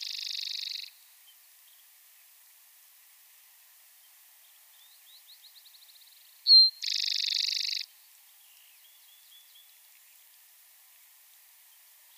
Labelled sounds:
Spotted Towhee (Pipilo maculatus)
- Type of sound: song